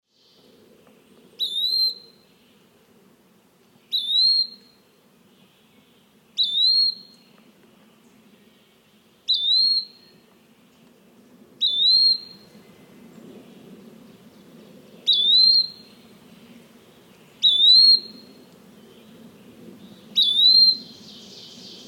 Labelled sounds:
Eastern Wood Pewee (Contopus virens)
- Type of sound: call
- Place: Sugarloaf Mountain Natural Area, United States
- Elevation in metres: 160
- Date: 1997-05-24
- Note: This recording needs to be identified carefully. There are two possible birds that call like this in the area and only one is a breeder at this location